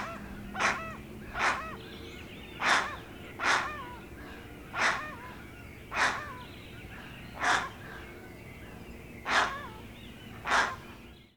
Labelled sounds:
Dusky-legged Guan (Penelope obscura)
- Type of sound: call